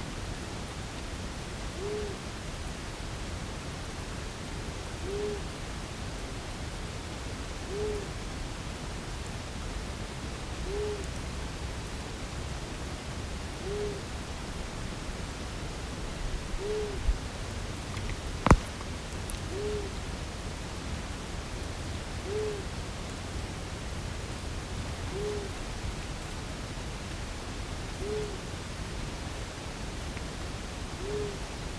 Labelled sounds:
Long-eared Owl (Asio otus)
- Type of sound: song